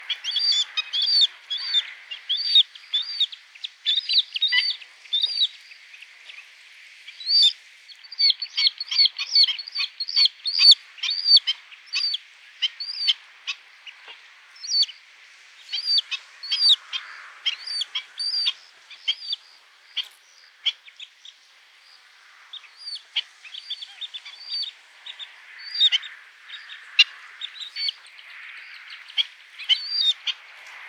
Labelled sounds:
Gull-billed Tern (Gelochelidon nilotica)
- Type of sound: begging call
- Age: juvenile
- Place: Saint-Laurent-d'Aigouze, Gard, Occitanie, France
- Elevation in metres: 0
- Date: 2017-08-05 07:00